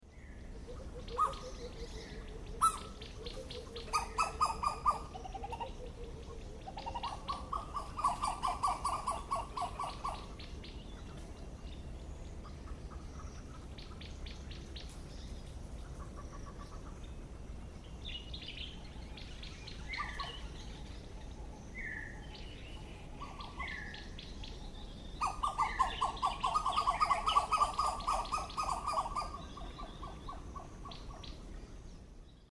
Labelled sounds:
Western Plantain-eater (Crinifer piscator)
- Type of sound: call
- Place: Forêt de Bängr-Weoogo, Ouagadougou, Burkina Faso
- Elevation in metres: 280
- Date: 2010-05-23 08:00